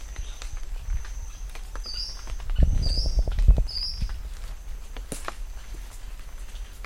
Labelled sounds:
Ochre-lored Flatbill (Tolmomyias flaviventris)
- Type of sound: song
- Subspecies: undetermined
- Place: Playa Güio - San José del Guaviare, Colombia
- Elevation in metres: 180
- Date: 2013-07-02 09:30